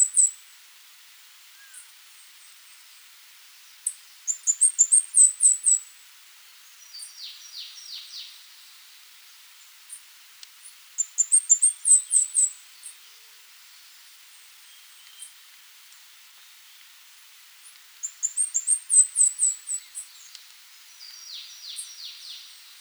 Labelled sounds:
Sao Francisco Sparrow (Arremon franciscanus)
- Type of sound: song